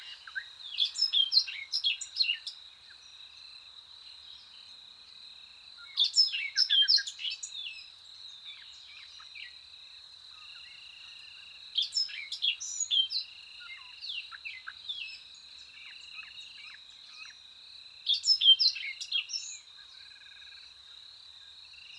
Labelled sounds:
Orange-billed Nightingale-Thrush (Catharus aurantiirostris)
- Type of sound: song
- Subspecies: melpomene
- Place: MEX OAX MONTE ALBAN, Mexico
- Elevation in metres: 1800
- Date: 2022-07-05 08:24